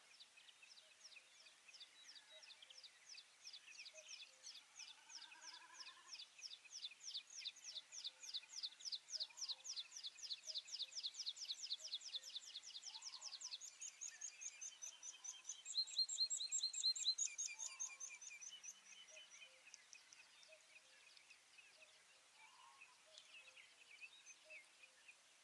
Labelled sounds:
Meadow Pipit (Anthus pratensis)
- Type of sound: song
- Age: adult
- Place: Lawki Swamp, Biebrza NP, Gm. Trzcianne, moniecki, podlaskie, Poland
- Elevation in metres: 100
- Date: 2020-06-17 5:45